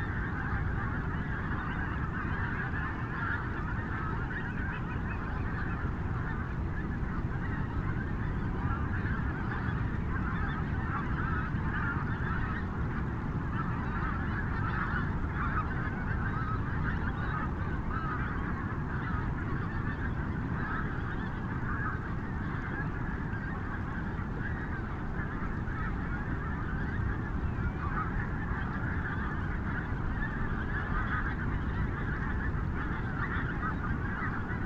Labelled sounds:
Pink-footed Goose (Anser brachyrhynchus)